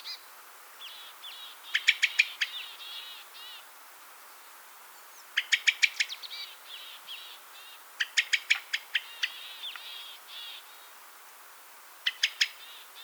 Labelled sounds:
Red-throated Thrush (Turdus ruficollis)
- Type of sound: call